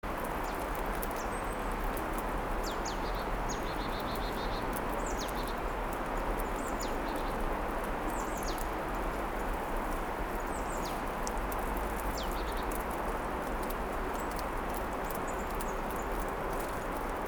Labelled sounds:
Marsh Tit (Poecile palustris)
- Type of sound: call
- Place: Cheboksary, gorod Cheboksary, Chuvashia, Russian Federation
- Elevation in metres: 150
- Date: 2014-01-10 13:00